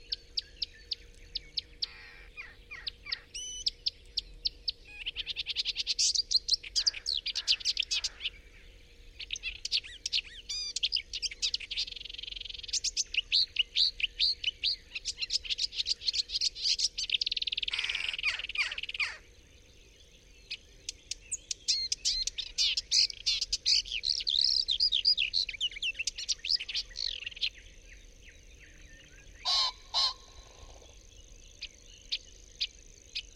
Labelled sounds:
Marsh Warbler (Acrocephalus palustris)
- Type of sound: song